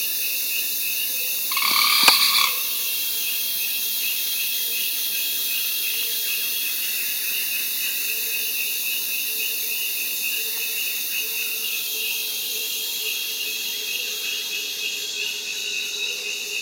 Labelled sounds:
Rufous-sided Broadbill (Smithornis rufolateralis)
- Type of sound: display
- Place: American University of Central Africa (AUCA), Equatorial Guinea
- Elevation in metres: 650
- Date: 2018-01-14 14:30